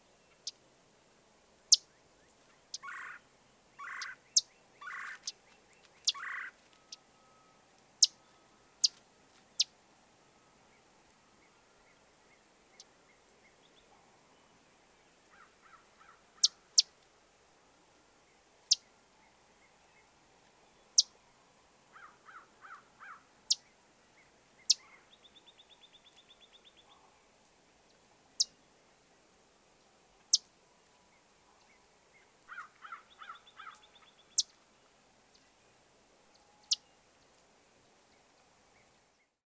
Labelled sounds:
Sedge Wren (Cistothorus stellaris)
- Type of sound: call